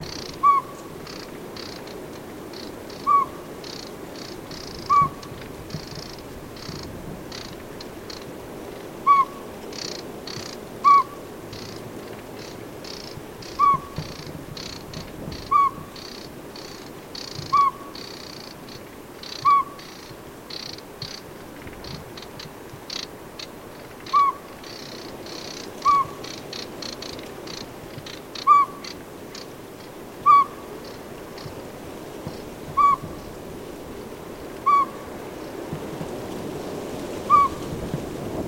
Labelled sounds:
Northern Pygmy Owl (Glaucidium californicum)
- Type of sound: call
- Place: Red Box to Valley Forge Campground, Angeles National Forest, Los Angeles County, California, United States
- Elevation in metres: 1200
- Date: 2016-02-26 12:08
- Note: Recorded in chaparral while the bird was perched in a dead tree that burned in the Station Fire in 2009. Also seen and photographed. The bird was several tens of meters above the bottom of the canyon, which had running water. Trees in the area: canyon live oak, bigcone Douglas-fir, California sycamore. Equipment: Sony PCM-M10, Sennheiser ME62, and a Telinga 22 inch dish. Modifications to the file: cropped. The wrentit vocalizations are alarm calls made as at least two wrentits mobbed the owl. The sound of wind is audible